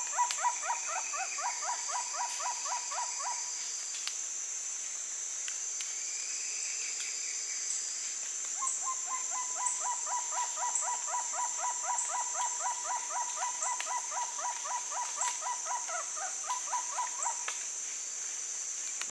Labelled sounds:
Black-tailed Trogon (Trogon melanurus)
- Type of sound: song